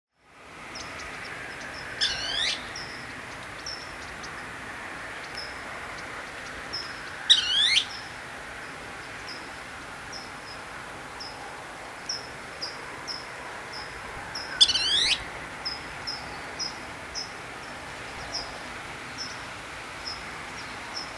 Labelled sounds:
Thick-billed Kingbird (Tyrannus crassirostris)
- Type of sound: call
- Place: Poggi Creek greenbelt (park on Main Street) Chula Vista, San Diego County, California, United States
- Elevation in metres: 30
- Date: 2018-11-11 07:26
- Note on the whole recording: returning wintering vagrant